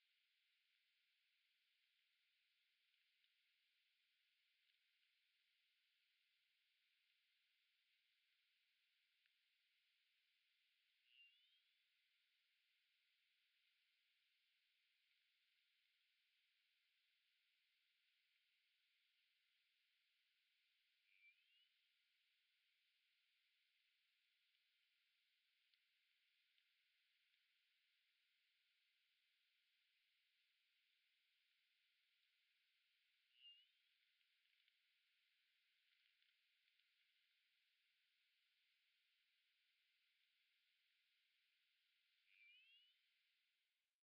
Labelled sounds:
Dupont's Lark (Chersophilus duponti)
- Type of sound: call